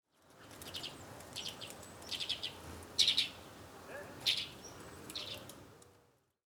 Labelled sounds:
Alpine Accentor (Prunella collaris)
- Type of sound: flight call
- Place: Cordes-sur-Ciel, Tarn, Occitanie, France
- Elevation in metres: 280
- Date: 2023-01-09 17:00